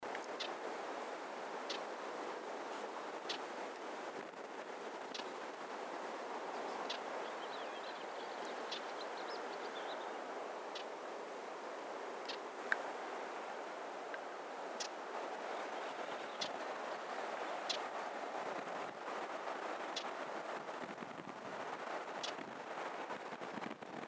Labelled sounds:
Balearic Warbler (Curruca balearica)
- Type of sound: call
- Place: Pla de Mallorca (near Santa Margalida), Illes Balears, Illes Balears, Spain
- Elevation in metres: 10
- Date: 2016-04-21 15:30